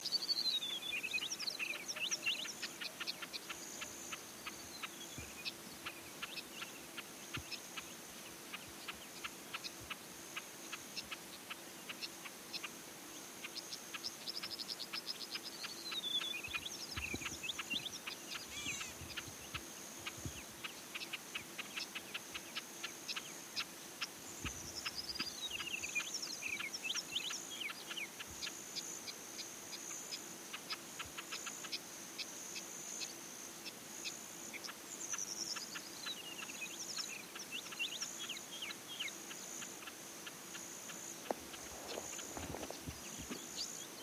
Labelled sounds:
Tawny Grassbird (Cincloramphus timoriensis)
- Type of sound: song
- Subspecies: timoriensis
- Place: Lake Iralalaro floodplain, Bauro, Lautem, East Timor
- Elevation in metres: 370
- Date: 2005-08-29 08:30
- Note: Song fairly similar to Australian bird